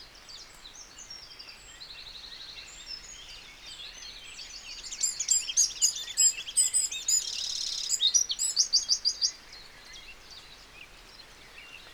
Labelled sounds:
Eurasian Wren (Troglodytes troglodytes)